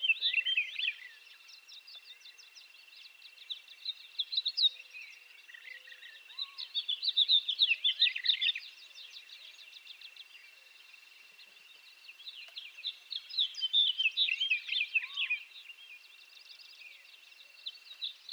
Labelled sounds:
House Finch (Haemorhous mexicanus)